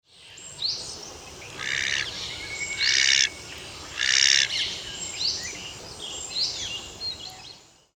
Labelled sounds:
Indian Spot-billed Duck (Anas poecilorhyncha)
- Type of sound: call
- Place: Wildlife Institute of India Campus--Nature Trail, Uttarakhand, India
- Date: 2019-04-12 8:06